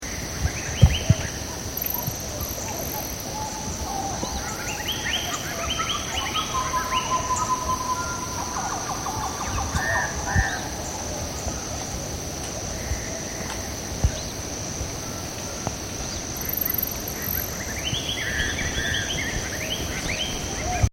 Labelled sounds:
Biak Triller (Lalage leucoptera)
- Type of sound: song
- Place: Sansundi, Biak, Papua, Indonesia
- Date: 1997-01-15 07:27